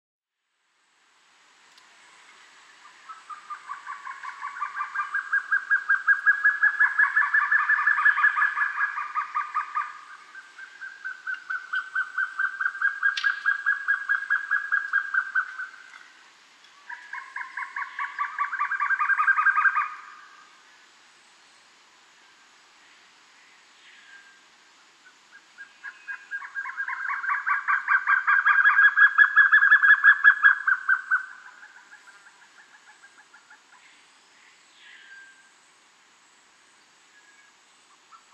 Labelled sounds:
Guianan Trogon (Trogon violaceus)
- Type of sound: song
- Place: Mozeskreek area, W Suriname, Suriname
- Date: 2011-03-14